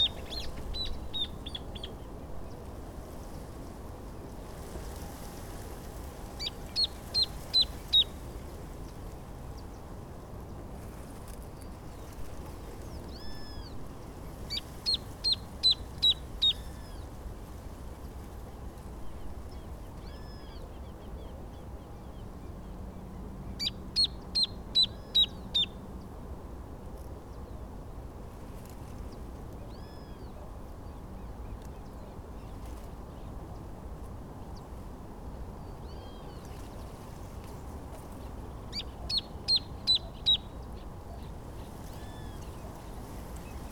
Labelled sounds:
Freckle-breasted Thornbird (Phacellodomus striaticollis)
- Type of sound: song